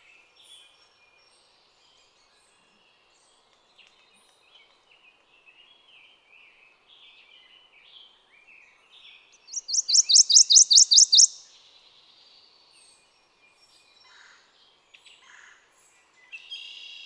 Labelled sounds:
Prothonotary Warbler (Protonotaria citrea)